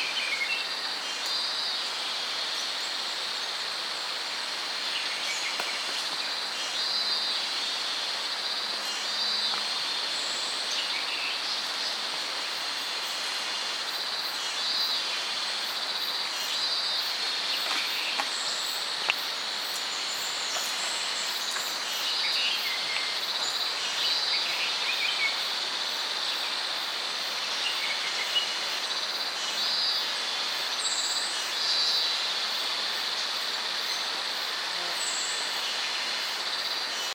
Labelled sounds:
Spotted Fantail (Rhipidura perlata)
- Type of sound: song
- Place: Kubah National Park, nr Park HQ, Sarawak, Malaysia
- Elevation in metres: 180
- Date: 2014-02-18 16:51